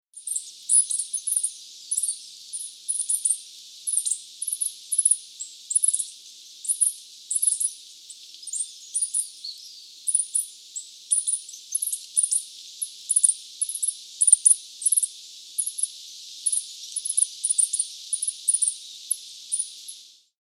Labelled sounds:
Sooty-capped Bush Tanager (Chlorospingus pileatus)
- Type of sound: call
- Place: Mirador de Quetzales, km70 Cerro de la Muerte, San José, Costa Rica
- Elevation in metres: 2750
- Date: 2010-03-18 10:05